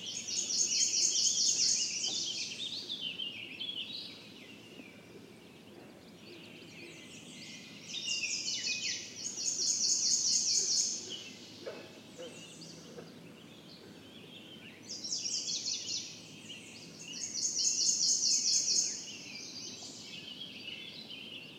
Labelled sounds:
Prothonotary Warbler (Protonotaria citrea)
- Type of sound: song